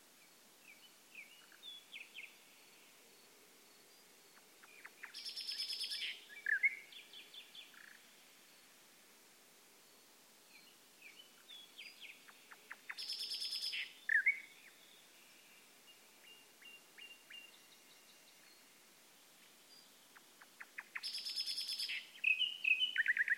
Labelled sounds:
Common Nightingale (Luscinia megarhynchos)
- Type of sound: song